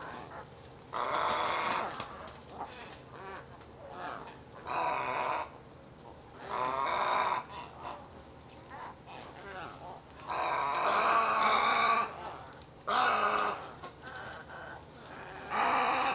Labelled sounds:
Little Egret (Egretta garzetta)
- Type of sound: call